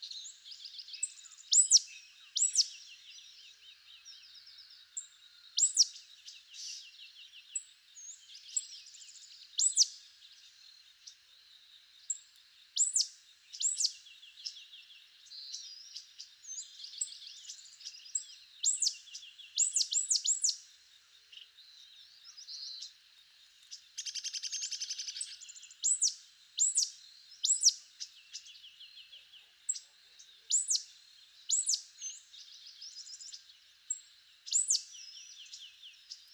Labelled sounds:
Bridled Sparrow (Peucaea mystacalis)
- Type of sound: song